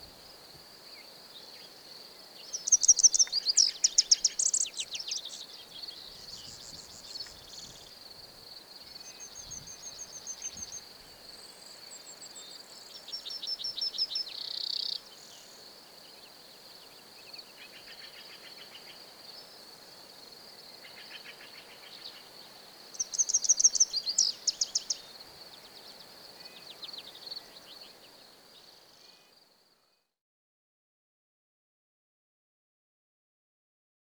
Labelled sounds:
Lazuli Bunting (Passerina amoena)
- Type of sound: song